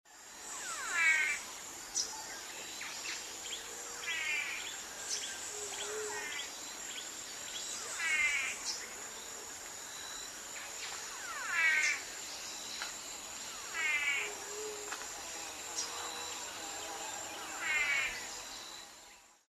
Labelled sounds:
Long-tailed Manakin (Chiroxiphia linearis)
- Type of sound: call
- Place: Montibelli, Nicaragua
- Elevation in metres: 600
- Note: raspy' calls